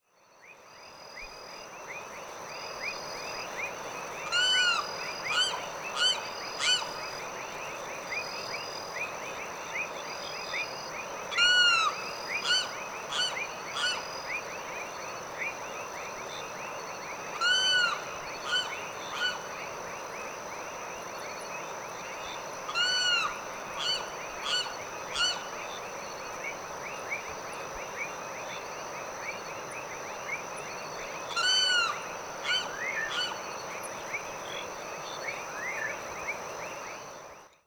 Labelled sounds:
Limpkin (Aramus guarauna)
- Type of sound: dawn song
- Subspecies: guarauna
- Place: Bosque El Algarrobo, Vereda San Pedro, Tamara, Casanare, Colombia
- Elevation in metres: 560
- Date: 2015-03-22 04:50